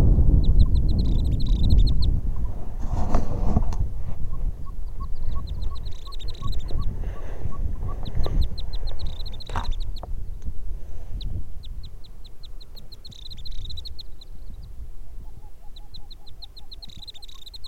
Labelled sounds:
Buff-winged Cinclodes (Cinclodes fuscus)
- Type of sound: song